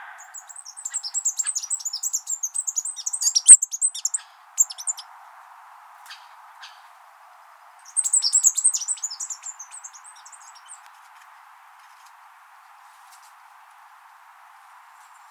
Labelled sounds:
Cinnamon-tailed Sparrow (Peucaea sumichrasti)
- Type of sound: song
- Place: near Tehuantepec, Oaxaca, Mexico
- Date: 2006-01-06 18:00